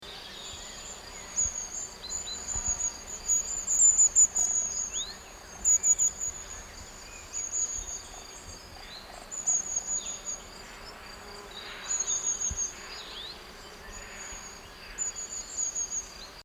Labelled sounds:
Long-tailed Tit (Aegithalos caudatus)
- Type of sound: flight call
- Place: Naturpark Stromberg-Heuchelberg, Baden-Württemberg, Germany
- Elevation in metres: 380
- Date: 2015-06-01
- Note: Probably a gang of juveniles. Southern slope with few bushes and trees, between forest and meadows / farmland. Noon